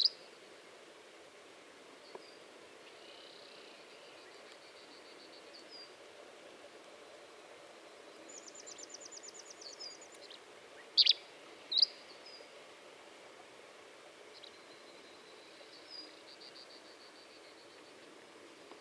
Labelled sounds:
American Grey Flycatcher (Empidonax wrightii)
- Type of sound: song